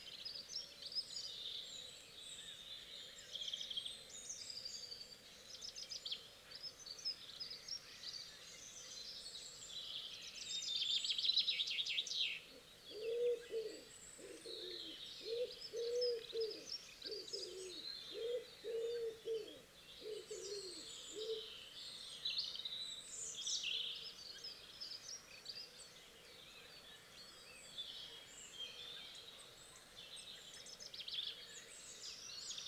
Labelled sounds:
Common Wood Pigeon (Columba palumbus)